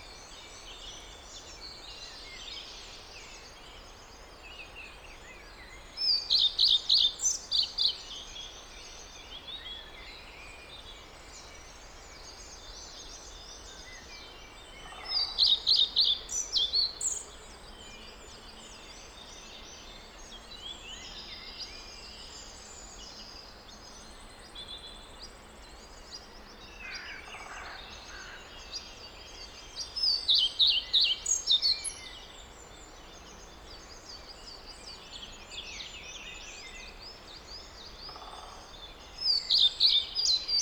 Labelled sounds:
European Pied Flycatcher (Ficedula hypoleuca)
- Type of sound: song